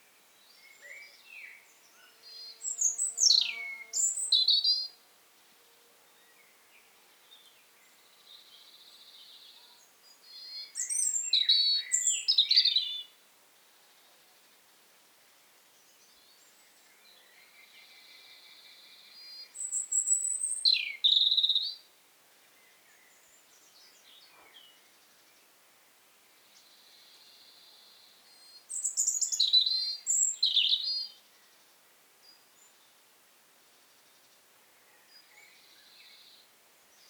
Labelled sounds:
European Robin (Erithacus rubecula)
- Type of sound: song